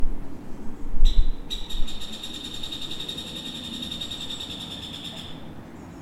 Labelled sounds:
Great Spotted Woodpecker (Dendrocopos major)
- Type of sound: alarm call
- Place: Wien-Währing, Austria
- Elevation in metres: 240
- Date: 2023-06-25 10:54